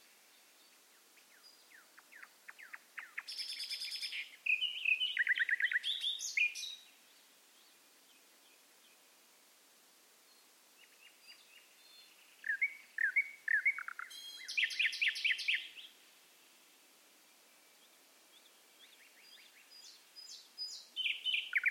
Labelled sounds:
Common Nightingale (Luscinia megarhynchos)
- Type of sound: song